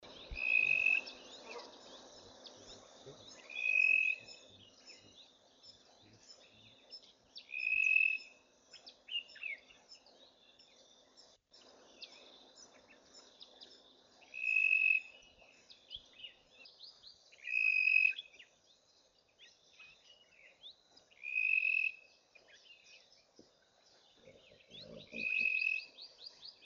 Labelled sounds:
Brubru (Nilaus afer)
- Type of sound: call
- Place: South Luangwa National Park Home, Zambia
- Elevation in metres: 510
- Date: 2005-07-20 06:00